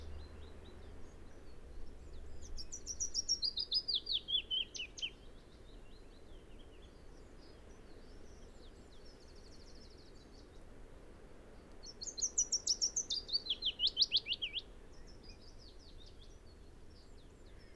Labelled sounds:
Willow Warbler (Phylloscopus trochilus)
- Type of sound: song
- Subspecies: trochilus
- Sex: male
- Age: adult
- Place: Ryedale District, (near West Lutton), North Yorkshire, England, United Kingdom
- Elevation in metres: 100
- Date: 2022-04-16 07:04